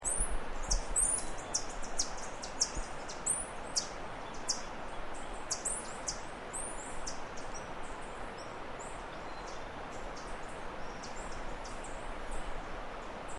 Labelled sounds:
Paradise Tanager (Tangara chilensis)
- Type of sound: call
- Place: Cabanas Copalinga, Zamora, Zamora-Chinchipe, Ecuador
- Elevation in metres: 1000
- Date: 2011-05-04 08:59
- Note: assorted contact calls from a small group of about 4-6 birds